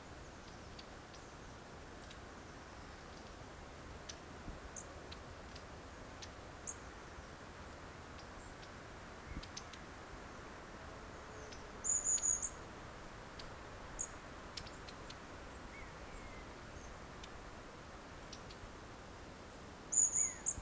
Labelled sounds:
Long-tailed Tit (Aegithalos caudatus)
- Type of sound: call